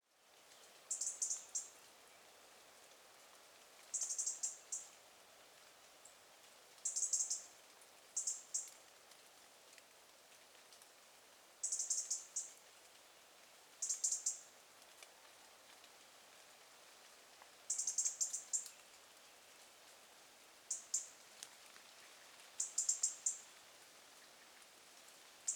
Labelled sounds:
European Robin (Erithacus rubecula)
- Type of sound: call
- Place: Puilaurens, Aude, Occitanie, France
- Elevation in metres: 950
- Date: 2021-07-24 06:15
- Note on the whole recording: High-pass filtered (750Hz, 6dB). dc-r302 + em272 xlr clippy stereo